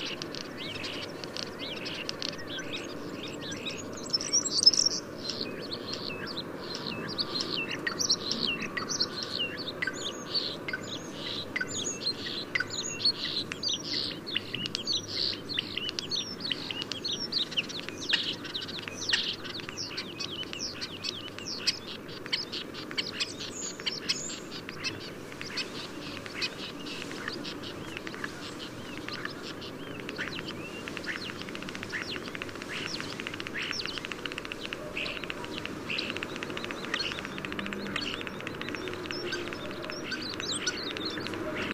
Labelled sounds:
Spotless Starling (Sturnus unicolor)
- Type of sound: song